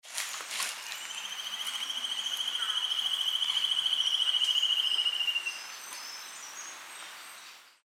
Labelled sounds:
Little Bronze Cuckoo (Chrysococcyx minutillus)
- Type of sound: song
- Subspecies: poecilurus
- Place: Iniok, East Sepik Province, Papua New Guinea
- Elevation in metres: 45
- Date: 2010-06-13 17:30